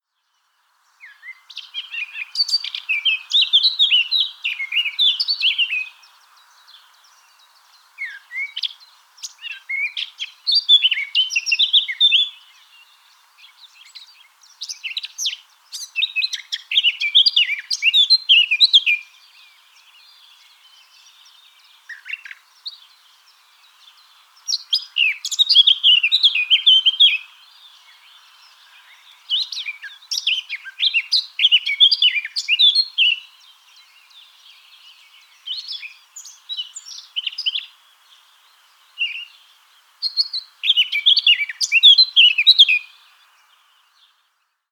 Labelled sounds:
Eurasian Blackcap (Sylvia atricapilla)
- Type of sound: song
- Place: Staupshaugen, Levanger, Nord-Trøndelag, Norway
- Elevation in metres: 20
- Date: 2015-06-21 07:00